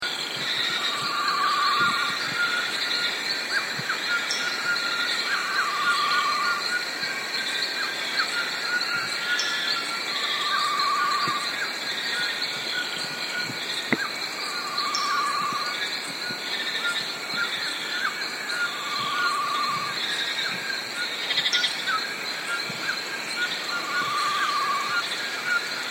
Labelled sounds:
Grey Tinamou (Tinamus tao)
- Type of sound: song
- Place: Cerro Leñe, Cochabamba, Bolivia
- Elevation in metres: 500
- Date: 1997-09-18 18:14